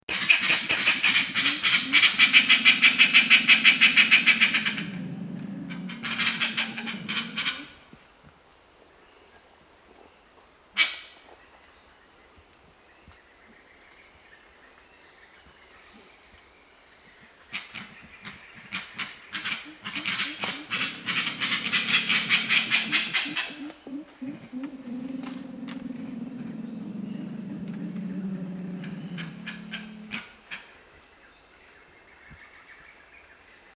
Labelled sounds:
Pale-winged Trumpeter (Psophia leucoptera)
- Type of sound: call, song
- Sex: male
- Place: Rio Chandless - Parque Estadual Chandless, Manoel Urbano - Acre, Brazil
- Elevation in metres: 180
- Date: 2019-05-07 07:00